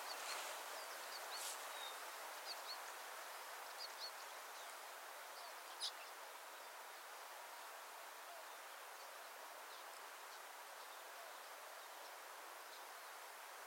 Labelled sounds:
Rüppell's Weaver (Ploceus galbula)
- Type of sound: song